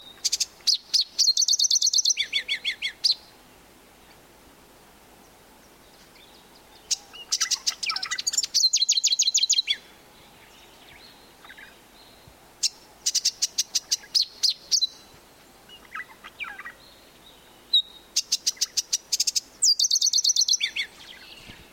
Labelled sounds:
Dusky Sunbird (Cinnyris fuscus)
- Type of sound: song
- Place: Erongo Region, Namibia
- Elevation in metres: 1200
- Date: 2017-02-19 07:00